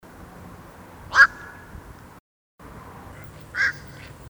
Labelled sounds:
Black-crowned Night Heron (Nycticorax nycticorax)
- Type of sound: call
- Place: Gmina Cyców, łęczyński, Lubelskie, Poland
- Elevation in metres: 170
- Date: 2010-08-03 18:00
- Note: two voices of two different birds,second probably young